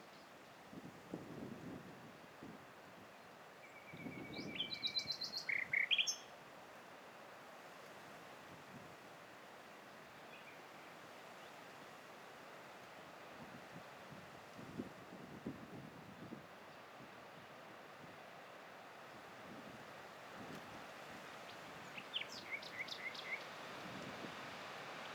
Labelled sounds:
Common Nightingale (Luscinia megarhynchos)
- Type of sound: song